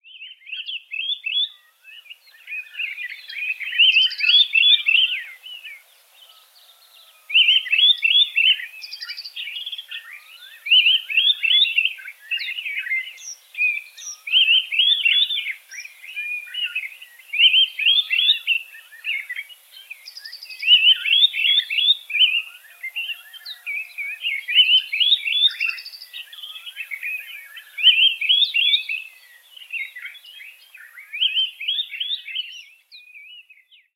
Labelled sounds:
White-browed Scrub Robin (Cercotrichas leucophrys)
- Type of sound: song, fowl
- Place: City of Matlosana (near Klerksdorp), Southern DC, North West, South Africa
- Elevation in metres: 1400
- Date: 2021-11-13 04:30